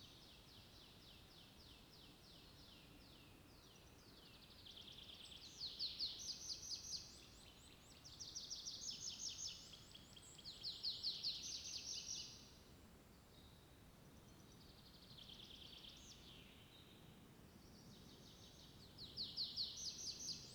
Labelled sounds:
Tree Pipit (Anthus trivialis)
- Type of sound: song